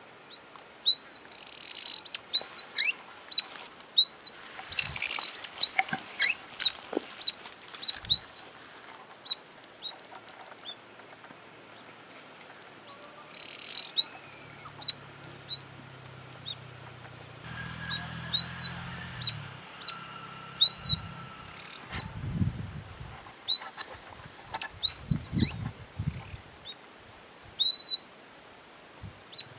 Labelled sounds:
Southern Beardless Tyrannulet (Camptostoma obsoletum)
- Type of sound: song